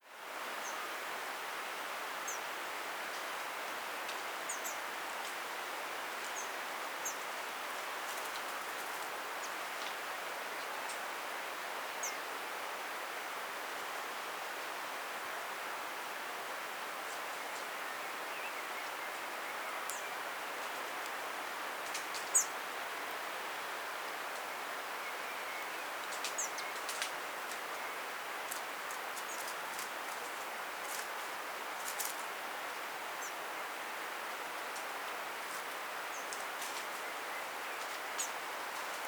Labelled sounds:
Common Chaffinch (Fringilla coelebs)
- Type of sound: call
- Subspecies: maderensis
- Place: Madeira, Madeira, Portugal
- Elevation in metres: 550
- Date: 2016-05-02 16:15